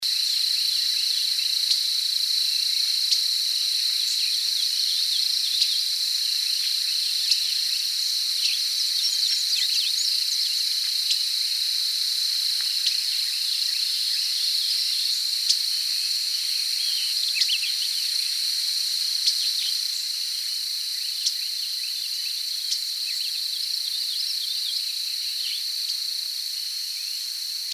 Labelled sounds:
Painted Bunting (Passerina ciris)
- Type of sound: call
- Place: Sherbourne NWR, Whiskey Bay Rd, Iberville Par., LA, United States
- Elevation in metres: 10
- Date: 1996-05-01
- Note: Natural calls from a bird (plumage not noted) at clearing edge of deciduous bottomland forest